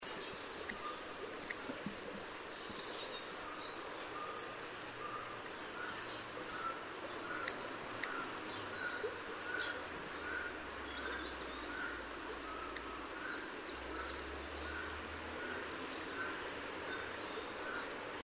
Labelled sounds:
Hawfinch (Coccothraustes coccothraustes)
- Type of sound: song
- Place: Abrera, El Baix Llobregat, Catalunya, Spain
- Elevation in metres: 100
- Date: 2021-02-28 09:00